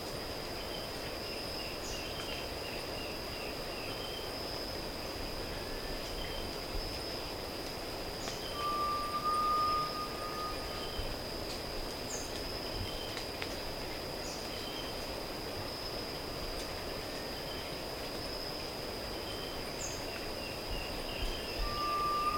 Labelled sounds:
Cinereous Tinamou (Crypturellus cinereus)
- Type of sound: song
- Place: PNN Chiribiquete, Solano, Caquetá, Colombia
- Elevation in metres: 350
- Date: 2000-01-04